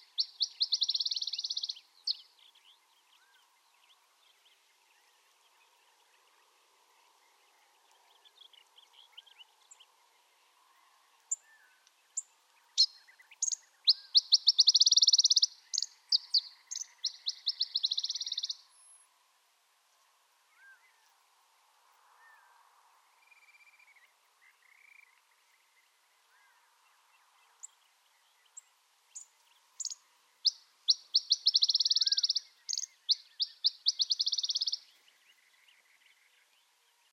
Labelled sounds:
Botteri's Sparrow (Peucaea botterii)
- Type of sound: song